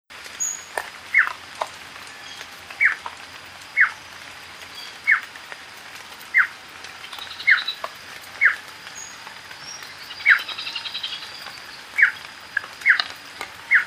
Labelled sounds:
Plain Antvireo (Dysithamnus mentalis)
- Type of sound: song
- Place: Setor Samambaia, mata seca, perto da UFG-Agronomia, Goiânia-Goiás, Brazil
- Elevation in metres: 750
- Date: 2017-12-11 07:37